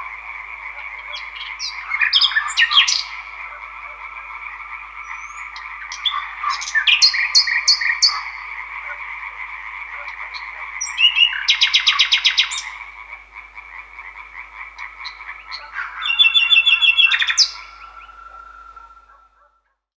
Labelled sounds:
Common Nightingale (Luscinia megarhynchos)
- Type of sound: song